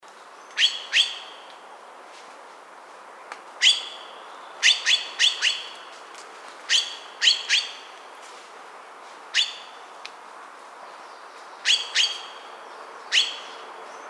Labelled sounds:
Unicolored Jay (Aphelocoma unicolor)
- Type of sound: call
- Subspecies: unicolor
- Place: Lagos de Montebello, Chiapas, Mexico
- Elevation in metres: 1570
- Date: 2009-03-14 06:33
- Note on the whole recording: After playback. At the start of the Cinco Lagos road